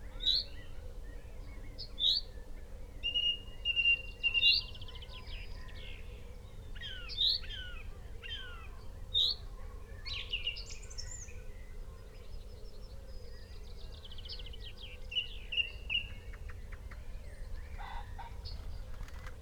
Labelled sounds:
Song Thrush (Turdus philomelos)
- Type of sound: song